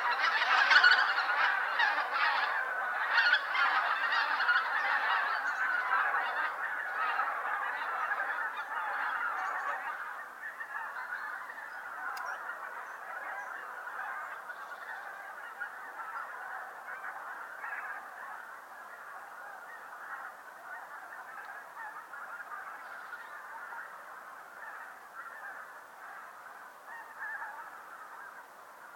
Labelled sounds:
Tundra Bean Goose (Anser serrirostris)
- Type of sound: flight call